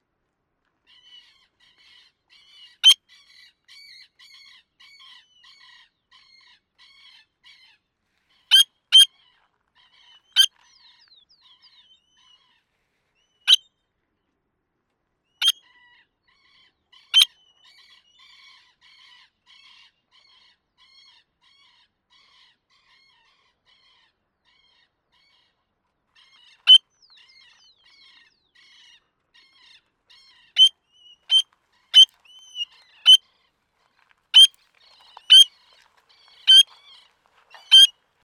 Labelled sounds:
Magellanic Oystercatcher (Haematopus leucopodus)
- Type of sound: call